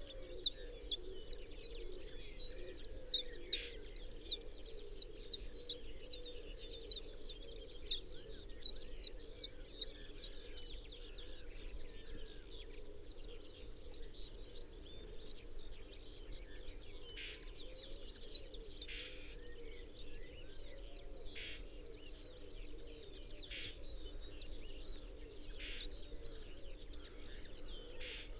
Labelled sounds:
Common Chiffchaff (Phylloscopus collybita)